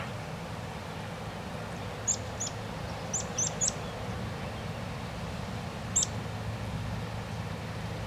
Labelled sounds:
Meadow Pipit (Anthus pratensis)
- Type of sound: flight call
- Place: Carolles, Manche, Normandie, France
- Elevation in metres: 40
- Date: 2021-09-27 10:30